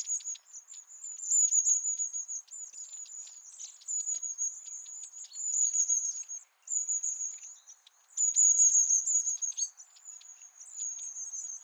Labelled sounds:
Long-tailed Tit (Aegithalos caudatus)
- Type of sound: call